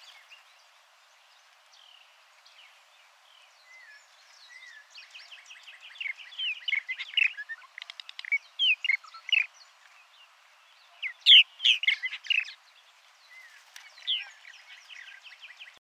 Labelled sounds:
Purple Martin (Progne subis)